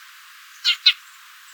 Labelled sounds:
Eurasian Tree Sparrow (Passer montanus)
- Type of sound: flight call
- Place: Tadten, Neusiedl am See, Burgenland, Austria
- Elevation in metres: 110
- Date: 2019-06-21 10:00